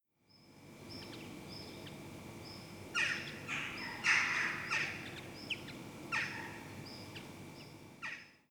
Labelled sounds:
Brambling (Fringilla montifringilla)
- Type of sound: flight call
- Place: Cordes-sur-Ciel, Tarn, Occitanie, France
- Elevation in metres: 280
- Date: 2020-03-23 07:15